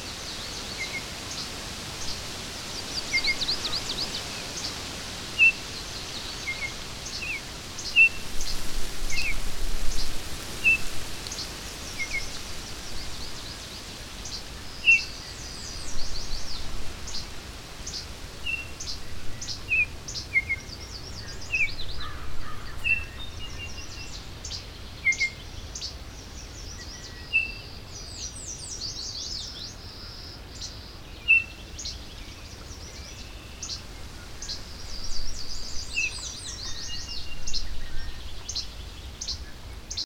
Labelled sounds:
Baltimore Oriole (Icterus galbula)